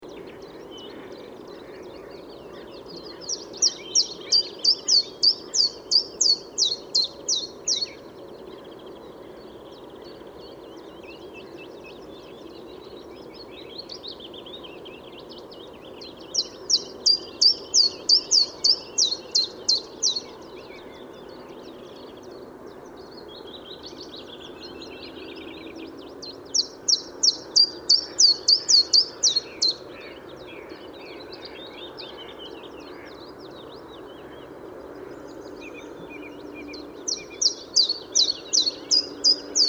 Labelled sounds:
Common Chiffchaff (Phylloscopus collybita)
- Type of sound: song
- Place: Bad Tölz-Wolfratshausen (near Kochel), Upper Bavaria, Bavaria, Germany
- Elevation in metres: 600
- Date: 2014-04-12 07:00
- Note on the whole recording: Hello, the song of a Phylloscopus collybita, but slightly higher-pitched than the "standard" ones, and some notes rising a bit.... Is it just a sp collybita ? Thanks in advance. M. P